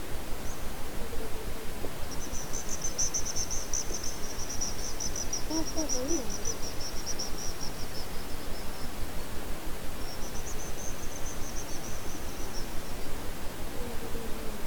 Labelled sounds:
Andean Swift (Aeronautes andecolus)
- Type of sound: song
- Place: Reserva Provincial Divisadero Largo, Mendoza, Argentina
- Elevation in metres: 1020
- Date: 2024-03-28 15:40